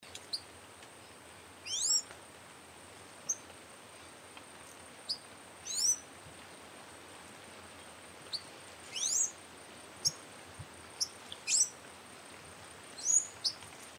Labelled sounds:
Palm Tanager (Thraupis palmarum)
- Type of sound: call
- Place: Ferreira Gomes, Amapá, Brazil
- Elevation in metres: 70
- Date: 2017-06-23 10:00